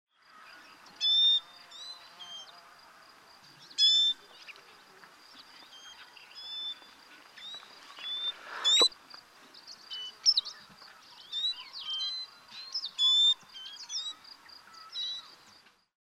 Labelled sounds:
Pale-crowned Cisticola (Cisticola cinnamomeus)
- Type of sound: call
- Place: River wetland east of Mbala, Northern province, Zambia
- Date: 2016-09-16 10:00